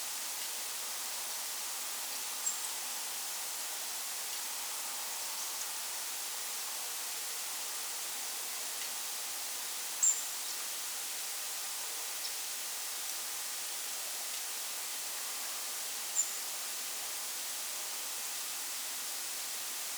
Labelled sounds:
European Robin (Erithacus rubecula)
- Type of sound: nocturnal flight call
- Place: Hov, Uppsala län, Sweden
- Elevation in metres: 30
- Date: 2021-05-12 01:47